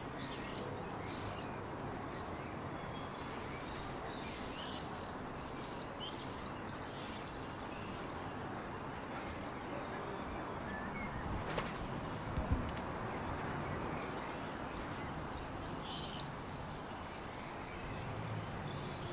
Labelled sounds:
Common Swift (Apus apus)